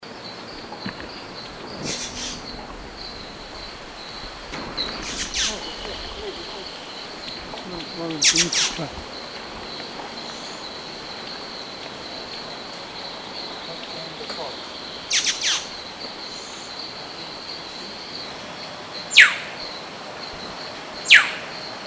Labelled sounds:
Pollen's Vanga (Xenopirostris polleni)
- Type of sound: call, song
- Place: Ranomafana National Park, Fianarantsoa, Madagascar
- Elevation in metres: 1100
- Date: 2013-12-23 10:00